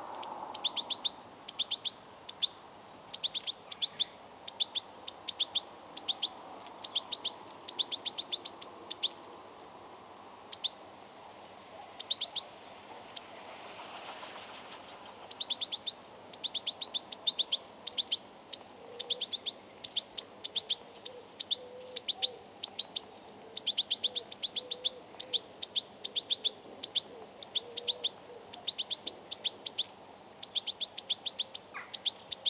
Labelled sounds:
European Goldfinch (Carduelis carduelis)
- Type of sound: begging call